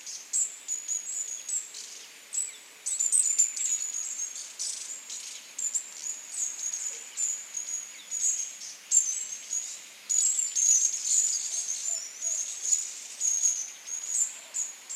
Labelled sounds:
Green-backed Firecrown (Sephanoides sephaniodes)
- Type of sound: chorus